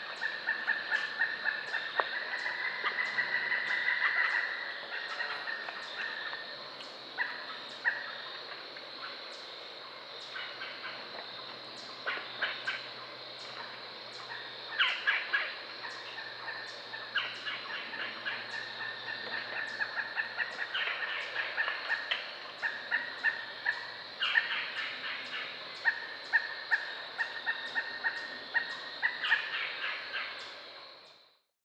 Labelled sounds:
Pileated Woodpecker (Dryocopus pileatus)
- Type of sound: call